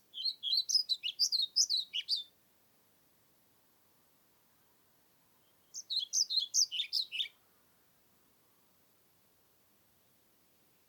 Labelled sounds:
European Pied Flycatcher (Ficedula hypoleuca)
- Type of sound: song